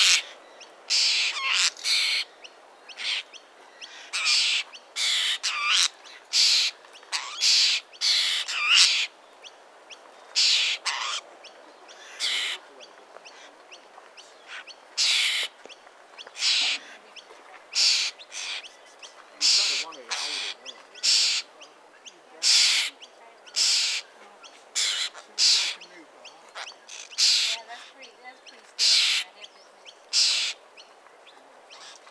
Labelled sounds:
Apostlebird (Struthidea cinerea)
- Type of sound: call